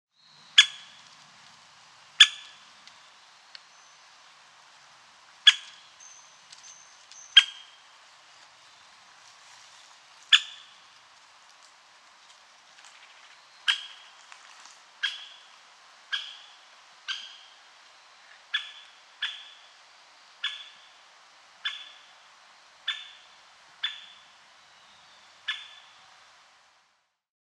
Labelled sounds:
White-backed Woodpecker (Dendrocopos leucotos)
- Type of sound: call
- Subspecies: namiyei
- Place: Mi-ike, Miyazaki Prefecture, Japan
- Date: 2015-05-23 12:00